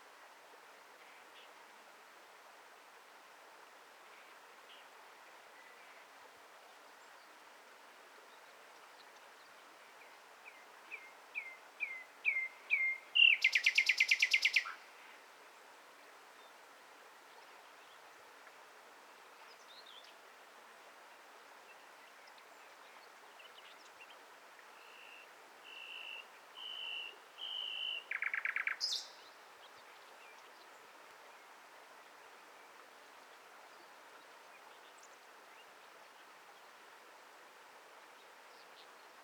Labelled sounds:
Common Nightingale (Luscinia megarhynchos)
- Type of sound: song